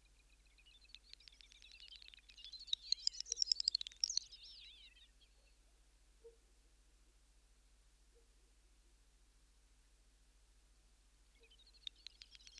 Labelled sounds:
Great Snipe (Gallinago media)